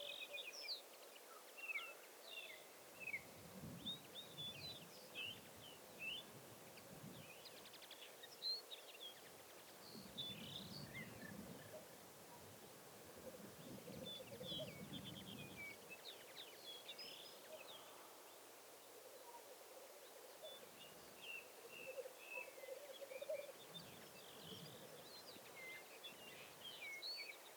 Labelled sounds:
Black Grouse (Lyrurus tetrix)
- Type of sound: song